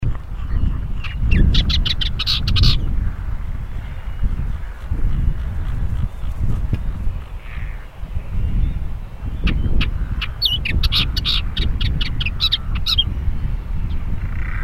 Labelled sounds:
Millerbird (Acrocephalus familiaris)
- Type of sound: song
- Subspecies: kingi
- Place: Nihoa Island, Hawaii, United States
- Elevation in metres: 90
- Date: 2011-09-13 11:30
- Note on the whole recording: Adult male singing from sparse vegetation <1 meter off ground on slope Recording not modified in any way